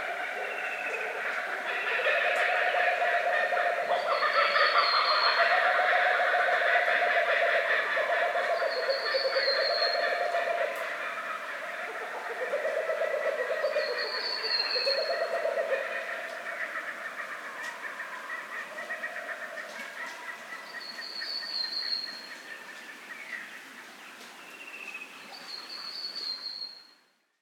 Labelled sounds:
Laughing Kookaburra (Dacelo novaeguineae)
- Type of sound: song